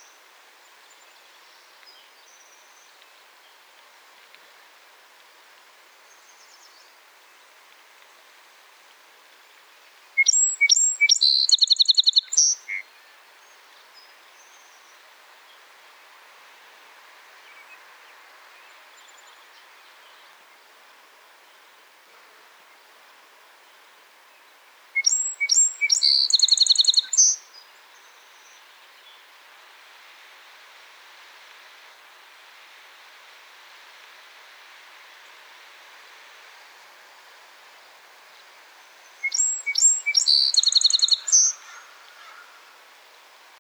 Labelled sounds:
Song Sparrow (Melospiza melodia)
- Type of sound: song